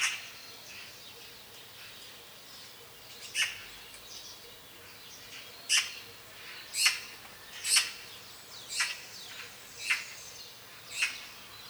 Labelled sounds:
Eurasian Magpie (Pica pica)
- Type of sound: call